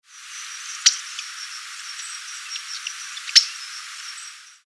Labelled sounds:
Dark-bellied Cinclodes (Cinclodes patagonicus)
- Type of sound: call
- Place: PN Lanin, Lago Quillen, Neuquen, Argentina
- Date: 2004-05-02